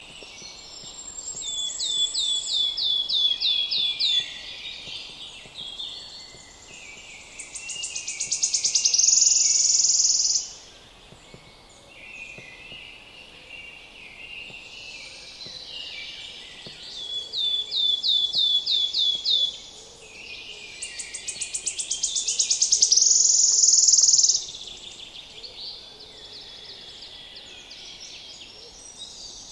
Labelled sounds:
Wood Warbler (Phylloscopus sibilatrix)
- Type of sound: song
- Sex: male
- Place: Vouillé, Vienne, Nouvelle-Aquitaine, France
- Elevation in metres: 140
- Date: 2018-05-01 08:00
- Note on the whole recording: Mixed forest, hardwood plot (mainly oaks). Unpaired male, different from XC437220